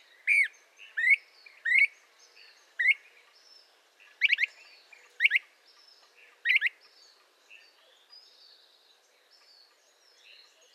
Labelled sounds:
Brown-crested Flycatcher (Myiarchus tyrannulus)